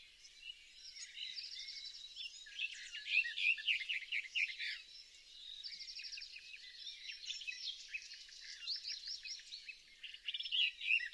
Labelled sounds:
Western Orphean Warbler (Curruca hortensis)
- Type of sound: song